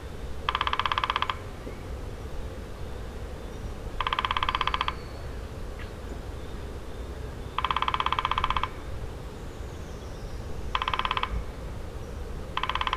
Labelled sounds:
Lesser Spotted Woodpecker (Dryobates minor)
- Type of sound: drumming